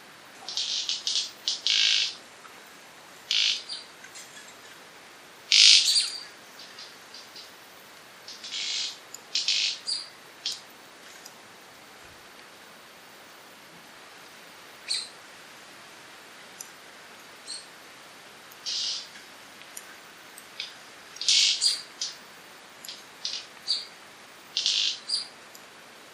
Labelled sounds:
White-bearded Manakin (Manacus manacus)
- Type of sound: call, song
- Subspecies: gutturosus
- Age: adult
- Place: ESEC de Murici, Murici-AL, Alagoas, Brazil
- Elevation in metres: 600
- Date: 2022-01-12 14:55